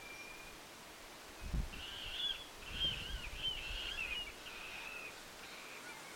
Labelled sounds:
Water Rail (Rallus aquaticus)
- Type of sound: call
- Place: Great Britain, Hertfordshire, England, United Kingdom
- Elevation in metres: 110
- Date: 2020-11-20 09:20